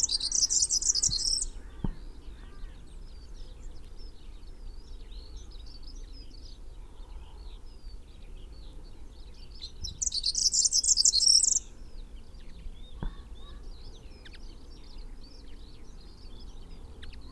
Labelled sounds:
Corn Bunting (Emberiza calandra)
- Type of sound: song